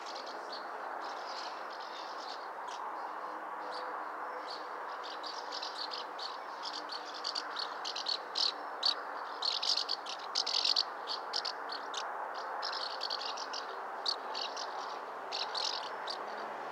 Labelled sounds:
Common House Martin (Delichon urbicum)
- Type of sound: flight call